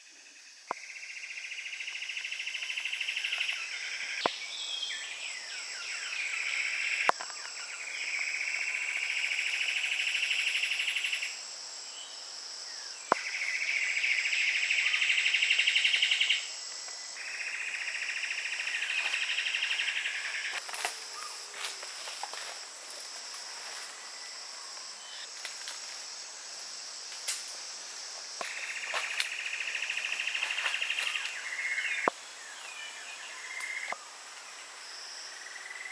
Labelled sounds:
Common Paradise Kingfisher (Tanysiptera galatea)
- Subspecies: browningi
- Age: adult
- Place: Jailolo Selatan, West Halmahera Regency, North Maluku, Indonesia
- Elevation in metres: 100
- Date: 2022-09-17 08:00